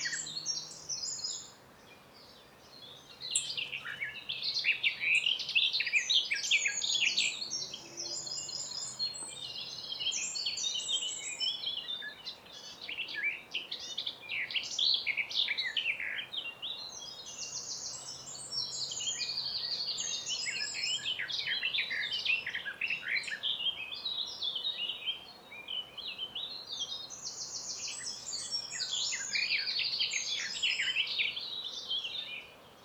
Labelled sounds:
Garden Warbler (Sylvia borin)
- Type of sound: song